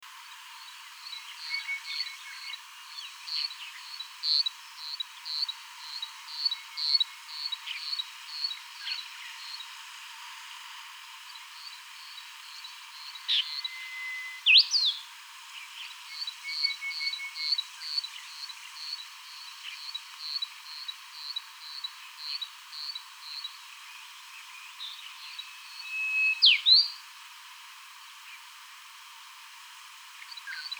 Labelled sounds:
Russet Bush Warbler (Locustella mandelli)
- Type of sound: song
- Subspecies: melanorhyncha
- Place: Bamianshan NR, Chenzhou Shi, Hunan Sheng, China
- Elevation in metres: 1500
- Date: 2014-05-04 08:00
- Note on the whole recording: same location and recorded just after XC304961, two individuals in this recording